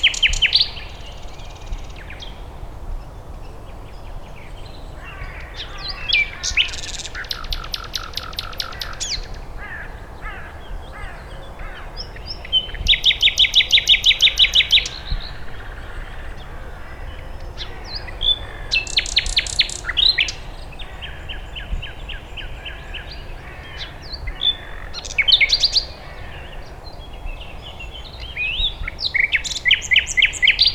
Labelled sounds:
Common Nightingale (Luscinia megarhynchos)
- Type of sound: song